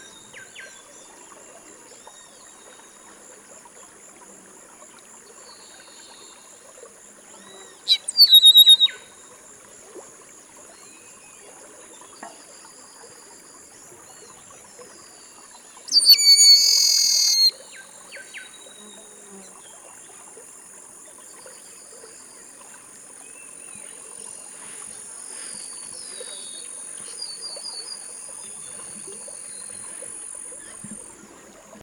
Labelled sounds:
Yellow-hooded Blackbird (Chrysomus icterocephalus)
- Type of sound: song